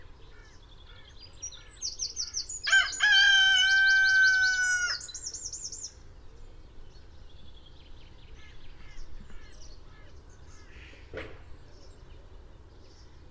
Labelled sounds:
Red Junglefowl (Gallus gallus)
- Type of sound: song
- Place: Saint-Aubin-le-Cloud, Deux-Sèvres, Nouvelle-Aquitaine, France
- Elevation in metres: 180
- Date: 2009-06-29 05:50